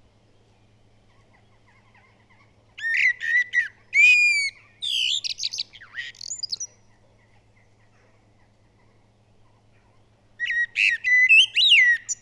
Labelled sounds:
Common Blackbird (Turdus merula)
- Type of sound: song